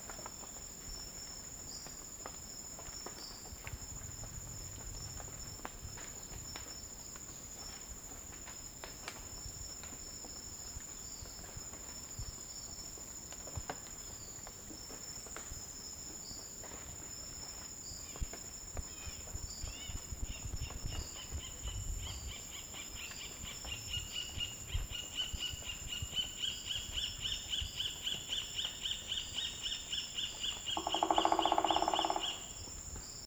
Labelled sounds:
Lineated Woodpecker (Dryocopus lineatus)
- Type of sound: drumming